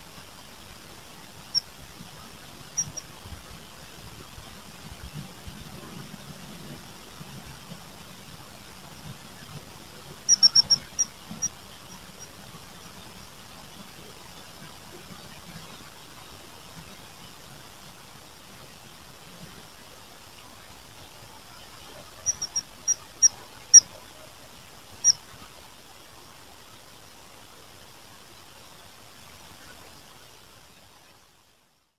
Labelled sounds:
Common Kingfisher (Alcedo atthis)
- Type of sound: call